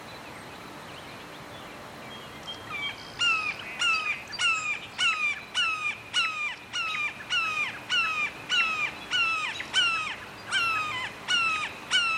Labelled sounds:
Red-shouldered Hawk (Buteo lineatus)
- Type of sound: call
- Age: juvenile
- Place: Green Township (near Cincinnati), Hamilton County, Ohio, United States
- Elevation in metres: 260
- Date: 2023-06-16 09:23
- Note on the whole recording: Immature bird perched in elm with grapevine tangle, then moving to a bare branch of a dead ash or walnut. Habitat is a suburban area surrounded by small patches of woodland and hedgerows with scattered trees in semi-open